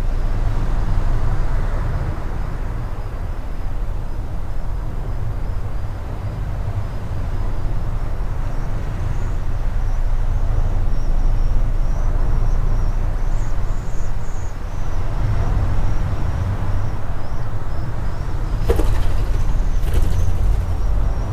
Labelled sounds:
White-rumped Swift (Apus caffer)